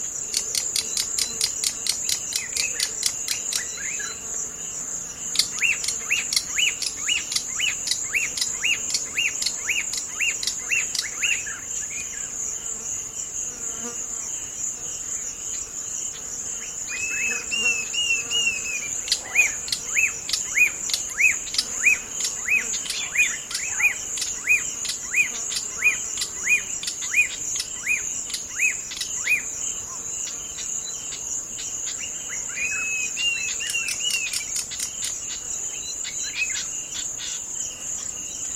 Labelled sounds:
Black-backed Puffback (Dryoscopus cubla)
- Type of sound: call, song
- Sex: female, male
- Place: Brindavan River Camp, Zambezi River, Zambia
- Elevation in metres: 360
- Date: 2014-12-29 05:30